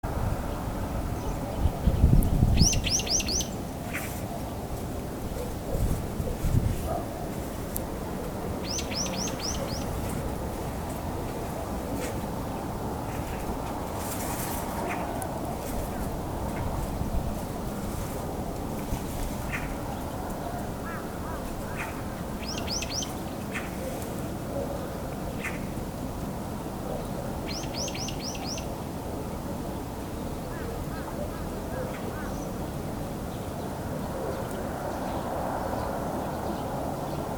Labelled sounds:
Brown-eared Bulbul (Hypsipetes amaurotis)
- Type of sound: call
- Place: Ussuriysk, gorod Ussuriysk, Primorskiy kray, Russian Federation
- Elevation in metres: 30
- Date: 2017-02-12 09:00